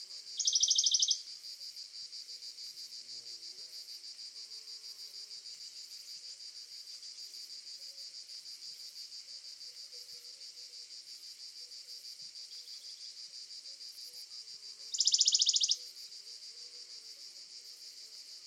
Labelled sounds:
Western Bonelli's Warbler (Phylloscopus bonelli)
- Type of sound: song
- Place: Laroque-de-Fa, Aude, Occitanie, France
- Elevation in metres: 550
- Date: 2020-07-21 10:30